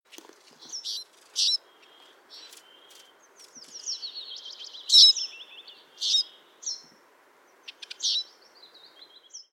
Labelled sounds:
Eurasian Siskin (Spinus spinus)
- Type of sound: call, flight call
- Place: Lierne, Trøndelag, Norway
- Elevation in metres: 440
- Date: 2020-06-09 12:25